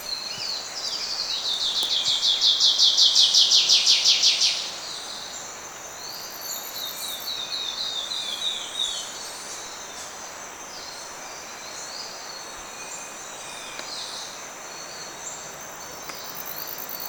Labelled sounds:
Buff-rumped Warbler (Myiothlypis fulvicauda)
- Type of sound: song